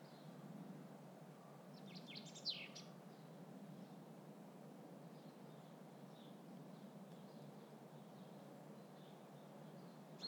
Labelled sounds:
Common Chaffinch (Fringilla coelebs)
- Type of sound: call